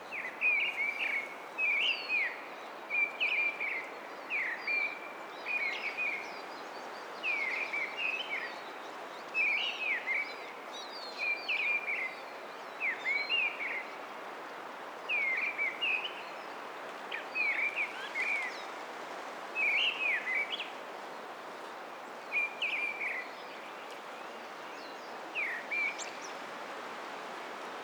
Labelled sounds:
Mistle Thrush (Turdus viscivorus)
- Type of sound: song
- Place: Aardla, Kastre Rural Municipality, Tartu County, Estonia
- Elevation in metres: 80
- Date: 2023-04-14 09:17